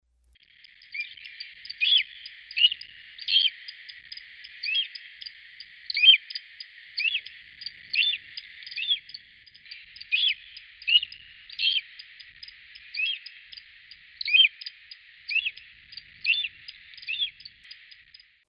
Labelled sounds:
Variable Hawk (Geranoaetus polyosoma)
- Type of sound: flight call, flight calls
- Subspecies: polyosoma
- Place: Napo: Papallacta Pass, Ecuador
- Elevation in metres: 4000